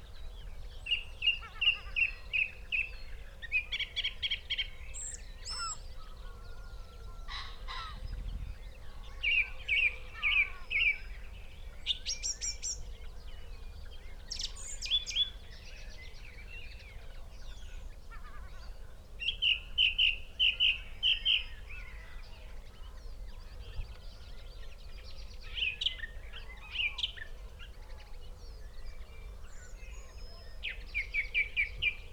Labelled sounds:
Song Thrush (Turdus philomelos)
- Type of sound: song